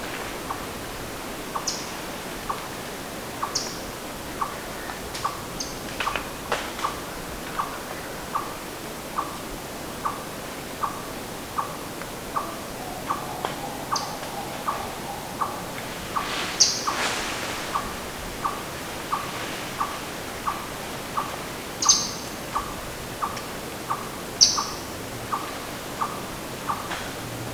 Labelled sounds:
Green Barbet (Stactolaema olivacea)
- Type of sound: call
- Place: Chita Forest, southern Udzungwa Scarp (btw Funo and Suni camps), Tanzania
- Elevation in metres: 1387
- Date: 2019-07-09 10:32